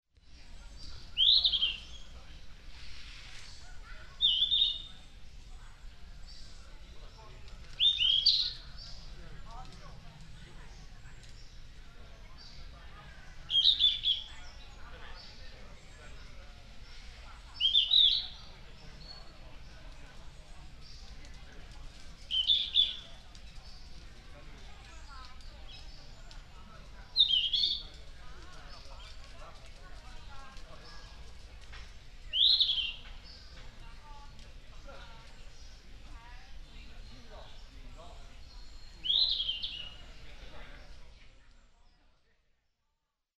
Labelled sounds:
Yellow-rumped Flycatcher (Ficedula zanthopygia)
- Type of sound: song
- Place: Ming Tombs, Zhongshan, Nanjing, Jiangsu, China
- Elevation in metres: 70
- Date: 2019-05-31 11:35